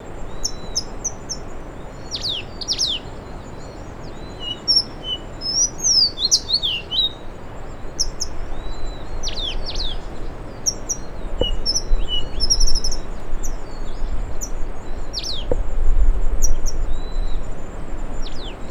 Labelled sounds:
Madagascar Magpie-Robin (Copsychus albospecularis)
- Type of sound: malagasy bul, song
- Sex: male
- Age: adult
- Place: Diana, Antsiranana Province, Madagascar
- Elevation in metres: 30
- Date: 2020-09-26 16:10